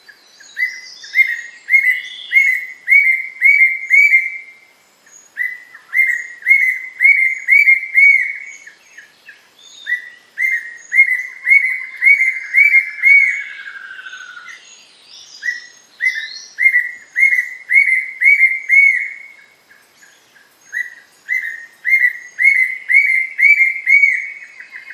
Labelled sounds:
Bright-rumped Attila (Attila spadiceus)
- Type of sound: song
- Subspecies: uropygiatus
- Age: adult
- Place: ESEC de Murici, Murici-AL, Alagoas, Brazil
- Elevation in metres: 600
- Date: 2022-01-12 6:37